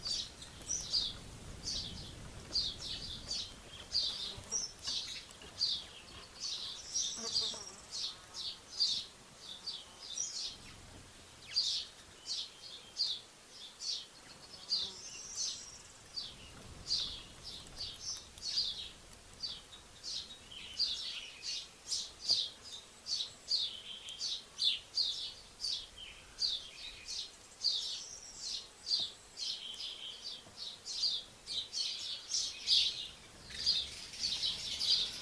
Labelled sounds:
House Sparrow (Passer domesticus)